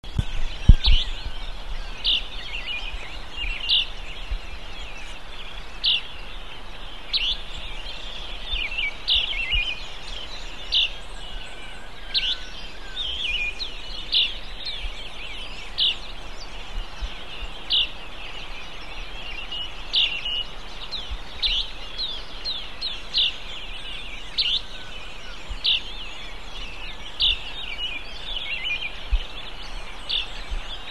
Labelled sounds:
Tooth-billed Tanager (Piranga lutea)
- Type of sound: song
- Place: Quebrada Shambo, Zona Reservada Laquipampa, Ferrenafe, Lambayeque, Peru
- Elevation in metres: 1400
- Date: 2006-02-19 6:28